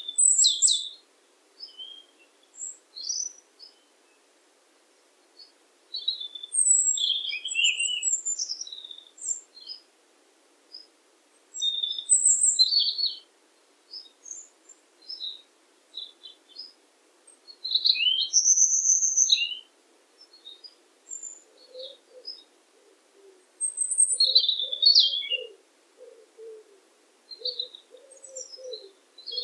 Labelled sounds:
European Robin (Erithacus rubecula)
- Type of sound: song